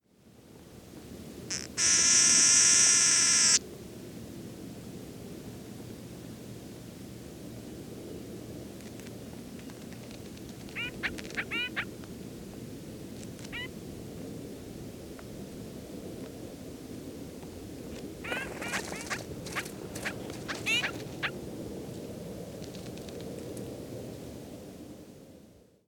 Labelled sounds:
Trumpeter Finch (Bucanetes githagineus)
- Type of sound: call, song
- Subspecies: zedlitzi
- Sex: female, male
- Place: west of Auberge Yasmina, Erg Chebbi, Morocco
- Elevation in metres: 750
- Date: 2014-02-25 07:45
- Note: male and female calling and singing from the ground while feeding